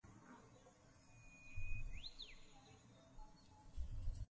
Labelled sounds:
Brown-flanked Bush Warbler (Horornis fortipes)
- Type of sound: song
- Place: Xia Men Shi, Fu Jian Sheng, China
- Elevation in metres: 100
- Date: 2023-04-26 07:27